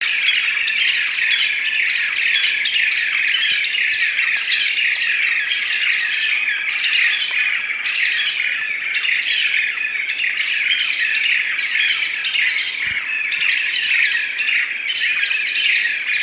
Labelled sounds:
Black Nunbird (Monasa atra)
- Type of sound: song
- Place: Itacoatiara, Itacoatiara, Amazonas, Brazil
- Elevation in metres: 20
- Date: 2018-05-29 06:30